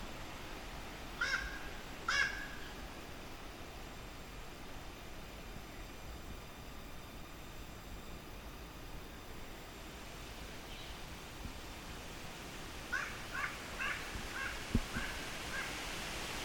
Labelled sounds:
Bismarck Crow (Corvus insularis)
- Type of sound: call
- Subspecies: insularis
- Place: Near Limbin Rd. junction/Boluminski Hwy., New Ireland Province, Papua New Guinea
- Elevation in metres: 90
- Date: 2014-02-16 14:00
- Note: A very common species across the island